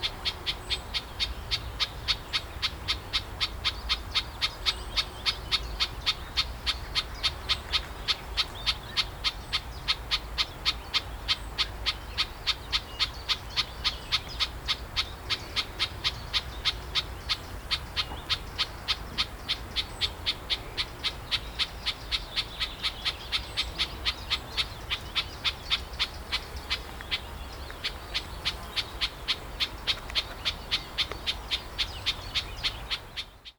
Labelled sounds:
Garden Warbler (Sylvia borin)